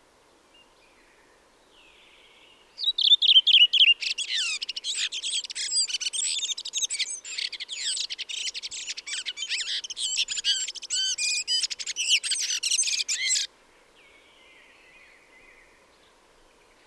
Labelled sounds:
Redwing (Turdus iliacus)